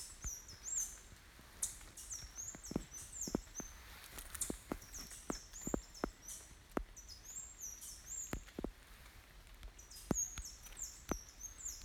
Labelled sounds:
Orange-billed Sparrow (Arremon aurantiirostris)